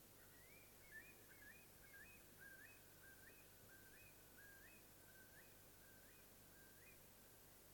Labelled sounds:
Eurasian Curlew (Numenius arquata)
- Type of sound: flight call, nocturnal flight call
- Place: Kinloch, Isle of Rum, Scotland, United Kingdom
- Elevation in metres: 10
- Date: 2021-04-11 21:26